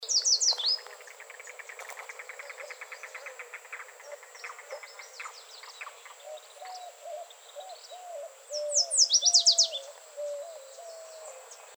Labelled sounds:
Yellow-billed Cuckoo (Coccyzus americanus)
- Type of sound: call
- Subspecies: occidentalis
- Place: San Bernardino National Wildlife Refuge, Cochise County, Arizona, United States
- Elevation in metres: 1100
- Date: 2012-07-02 06:43